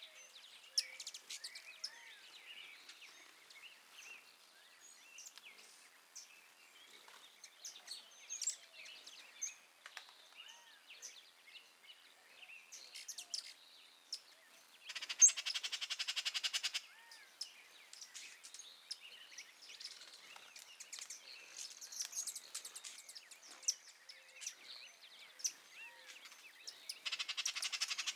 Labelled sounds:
Bullock's Oriole (Icterus bullockii)